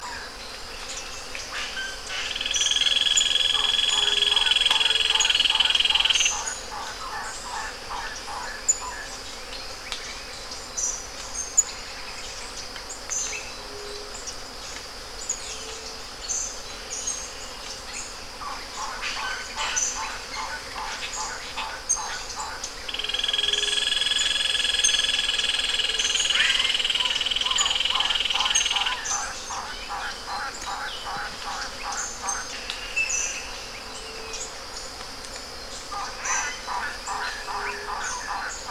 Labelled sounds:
Grey-crowned Woodpecker (Colaptes auricularis)
- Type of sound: call
- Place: La Bajada, Nayarit, Mexico
- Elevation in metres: 50
- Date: 2002-04-01 09:30
- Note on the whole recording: ID certainty 100%. (Archiv. tape 145 side A track 35 seq. A)